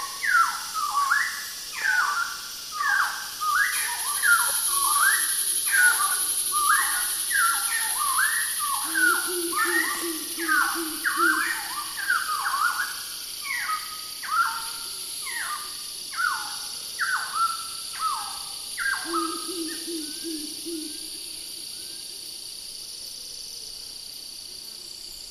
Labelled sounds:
Dusky Friarbird (Philemon fuscicapillus)
- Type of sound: call, song
- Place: East Morotai, Morotai Island, North Maluku, Indonesia
- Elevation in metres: 600
- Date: 2014-07-01 16:10
- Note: In logged forest